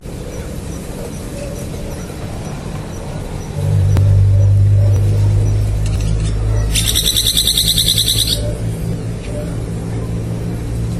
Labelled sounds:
White-spotted Woodpecker (Veniliornis spilogaster)
- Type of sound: song
- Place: Salto, Salto, Uruguay
- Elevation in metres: 40
- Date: 2011-05-13 16:00